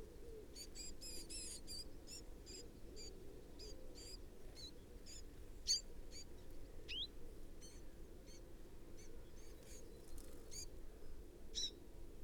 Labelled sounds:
Common Chiffchaff (Phylloscopus collybita)
- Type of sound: call